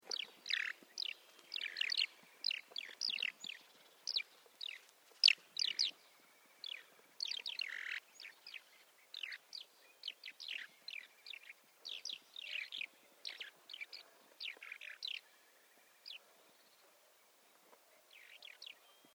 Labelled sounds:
Eurasian Skylark (Alauda arvensis)
- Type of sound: flight call
- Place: Collet blanc, Ulldemolins, Priorat, Catalunya, Spain
- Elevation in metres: 750
- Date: 2014-08-23 08:26
- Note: Flock of five birds in flight